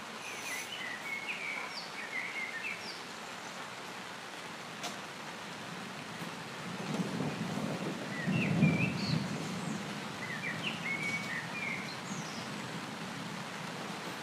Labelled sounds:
Common Blackbird (Turdus merula)
- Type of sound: song